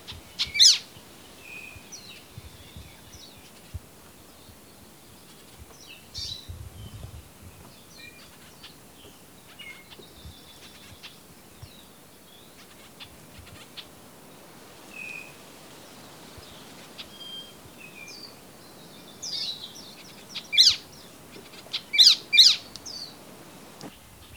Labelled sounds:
Kauai Elepaio (Chasiempis sclateri)